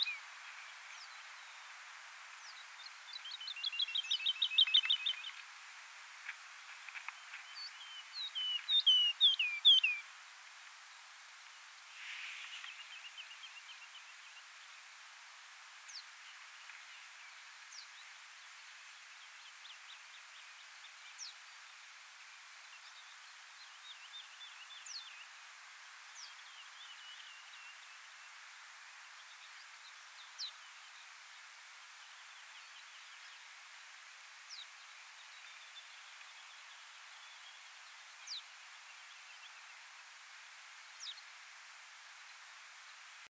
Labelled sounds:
Woodlark (Lullula arborea)
- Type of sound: display flight